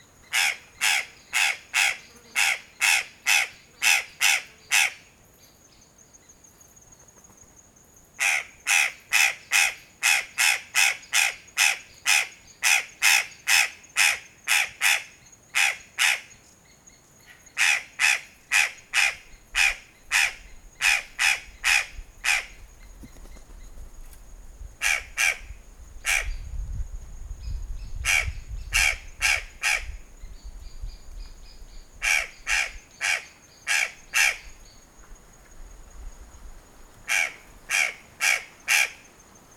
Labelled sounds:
Purplish Jay (Cyanocorax cyanomelas)
- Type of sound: call
- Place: Pilcomayo, Formosa, Argentina
- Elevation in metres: 80
- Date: 2018-04-16 17:30